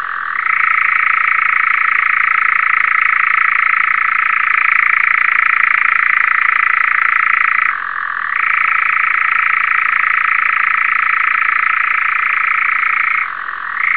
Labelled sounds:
European Nightjar (Caprimulgus europaeus)
- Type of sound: song